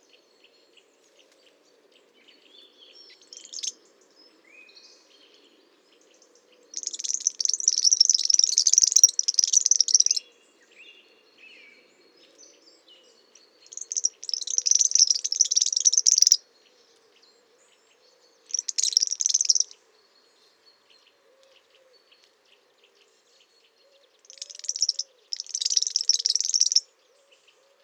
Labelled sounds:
Common Grasshopper Warbler (Locustella naevia)
- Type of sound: subsong